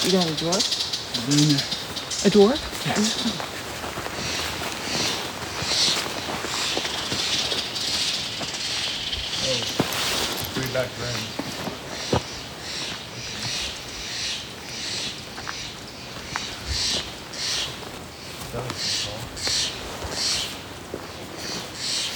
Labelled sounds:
Grey-barred Wren (Campylorhynchus megalopterus)
- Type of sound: call